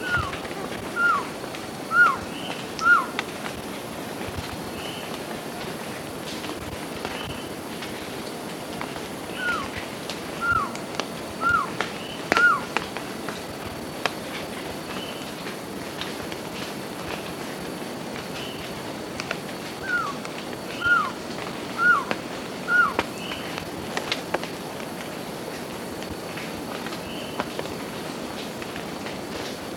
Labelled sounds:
Masked Trogon (Trogon personatus)